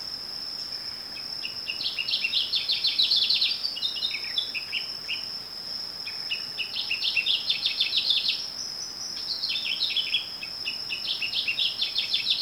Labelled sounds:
Two-banded Warbler (Myiothlypis bivittata)
- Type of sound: duet